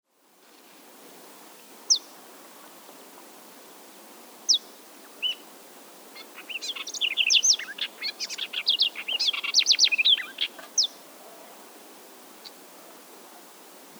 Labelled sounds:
House Wren (Troglodytes aedon)
- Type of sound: song
- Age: adult
- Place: Santa Rosa, Apurimac, Peru
- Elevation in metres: 2000
- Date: 2019-10-07 07:45